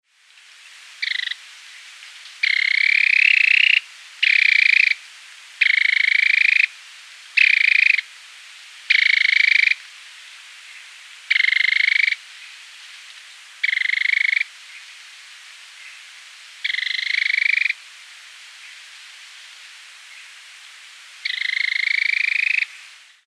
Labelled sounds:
Yellow Tyrannulet (Capsiempis flaveola)
- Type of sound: song
- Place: PN San Rafael-Hostettler, Itapua, Paraguay
- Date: 2000-07-25